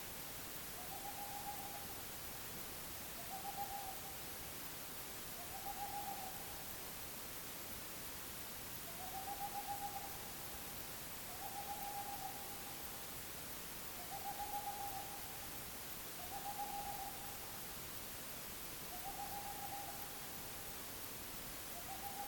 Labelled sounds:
Boreal Owl (Aegolius funereus)
- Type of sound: song